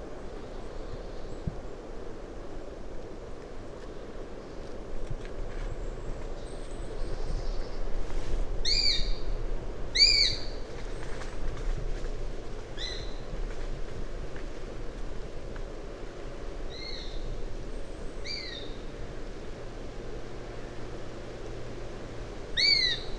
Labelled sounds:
Eurasian Sparrowhawk (Accipiter nisus)
- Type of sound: begging call